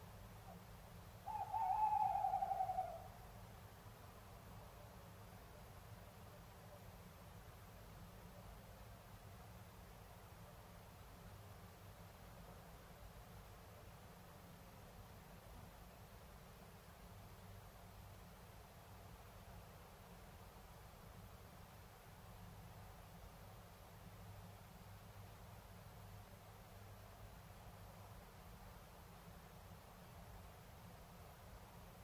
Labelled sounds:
Tawny Owl (Strix aluco)
- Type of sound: song